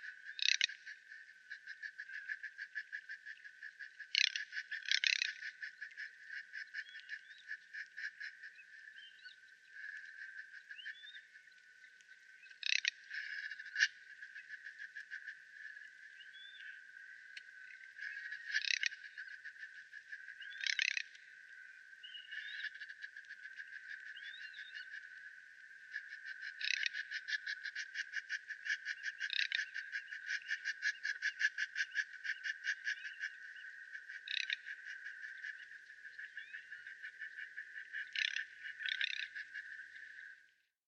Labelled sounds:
Garganey (Spatula querquedula)
- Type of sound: call